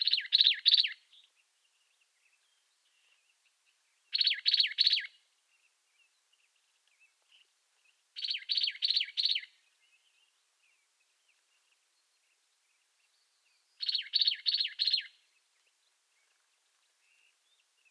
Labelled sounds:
Juniper Titmouse (Baeolophus ridgwayi)